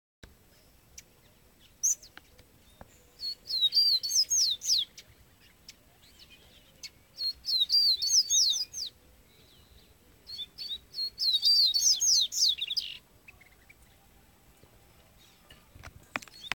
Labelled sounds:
Yellow-bellied Seedeater (Sporophila nigricollis)
- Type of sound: song
- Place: Assentamentos no pé da Serra Grande-Pão de Açúcar-alagoas-Brasil, Brazil
- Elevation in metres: 200
- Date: 2012-07-15 11:59
- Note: Por aqui ainda se encontra nas matas papas capim de canto lindos que lembram a imitação daqueles antigos (mais ou menos extintos pela dificuldade em encontra-los cantando) considerados cantos limpos